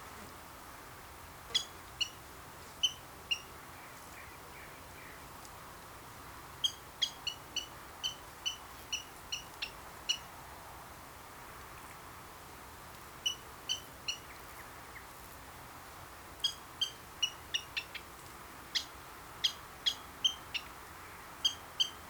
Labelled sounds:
Water Rail (Rallus aquaticus)
- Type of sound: call